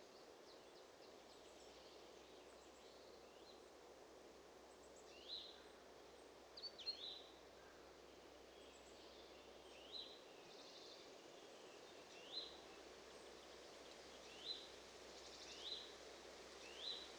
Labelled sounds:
European Pied Flycatcher (Ficedula hypoleuca)
- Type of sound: song